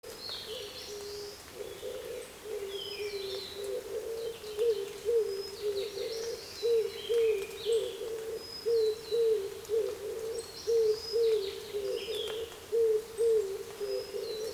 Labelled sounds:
Oriental Turtle Dove (Streptopelia orientalis)
- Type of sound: song
- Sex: male
- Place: Gornyy Khutor, Chernigovskiy rayon, Primorskiy kray, Russian Federation
- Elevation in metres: 180
- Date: 2015-05-17 17:30